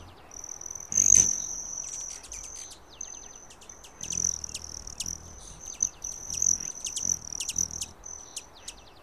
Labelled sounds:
Broad-tailed Hummingbird (Selasphorus platycercus)
- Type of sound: flight call
- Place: Lyons, Boulder County, Colorado, United States
- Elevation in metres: 1700
- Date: 2016-07-04 06:40